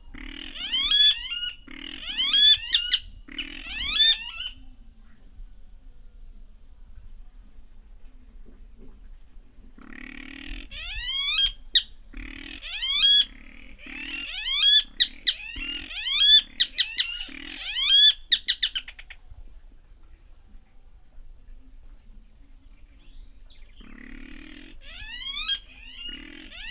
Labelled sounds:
Blackish Rail (Pardirallus nigricans)